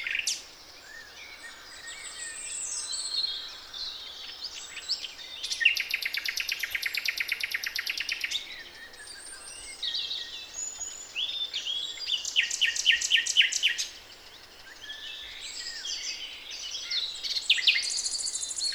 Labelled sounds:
Common Nightingale (Luscinia megarhynchos)
- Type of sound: song